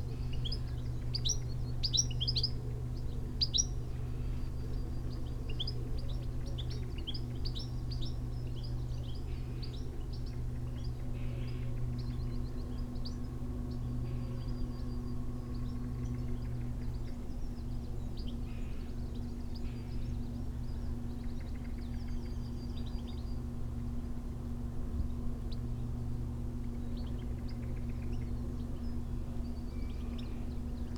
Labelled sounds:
European Goldfinch (Carduelis carduelis)